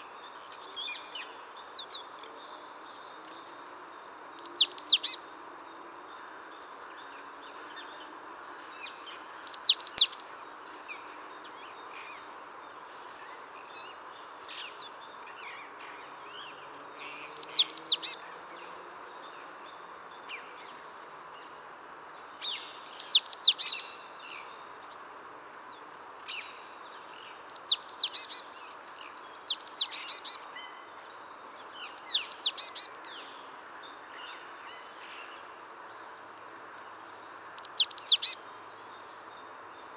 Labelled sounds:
Great Tit (Parus major)
- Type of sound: call